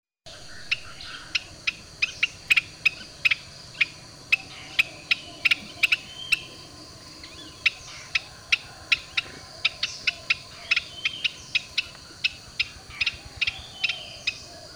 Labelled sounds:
Radde's Warbler (Phylloscopus schwarzi)
- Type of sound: call
- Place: Prey Veng, Cambodia
- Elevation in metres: 90
- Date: 2016-12-23 07:00